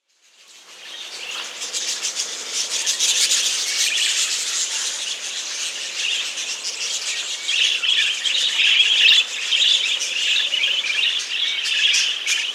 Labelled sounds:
Budgerigar (Melopsittacus undulatus)
- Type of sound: call, flight call
- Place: Mutawintji National Park, New South Wales, Australia
- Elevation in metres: 220
- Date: 2016-09-07 07:30
- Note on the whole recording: Several small flocks flying around, gathering to breed along a dry riverbed lined with River Red Gum trees